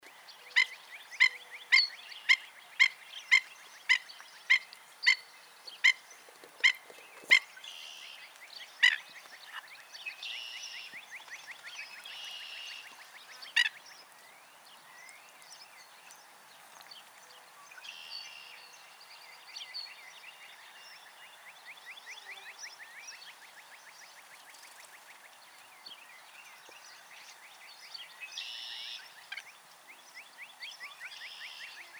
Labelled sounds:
Black-necked Stilt (Himantopus mexicanus)
- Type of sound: call
- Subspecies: mexicanus
- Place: LSU campus, Baton Rouge, EBR parish, Louisiana, United States
- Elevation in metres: 10
- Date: 2014-04-20 12:00
- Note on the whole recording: Agitation call in response to playback from a male first while on ground, then as it flushed (rapid vocalizations) from edge of dairy settling pond and landed again